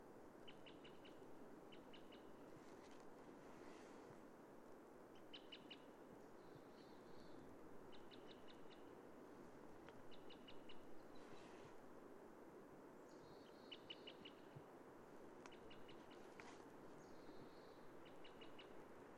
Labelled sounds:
Cassia Crossbill (Loxia sinesciuris)
- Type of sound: flight call
- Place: Diamondfield Jack Trailhead, Twin Falls County, Idaho, United States
- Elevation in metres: 2100
- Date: 2009-04-26 08:00
- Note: Type 9, the South Hills Crossbill, a proposed split from L. curvirostra